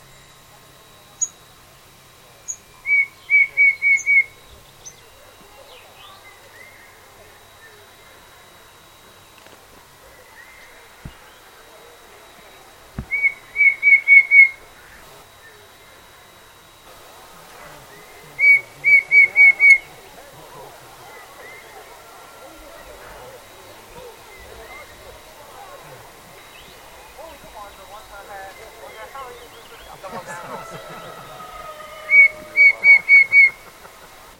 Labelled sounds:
Rufous-capped Babbler (Cyanoderma ruficeps)
- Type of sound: song
- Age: adult
- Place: Longcanggou, Yingjing, Sichuan, China
- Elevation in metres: 1800
- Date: 2016-06-09 14:30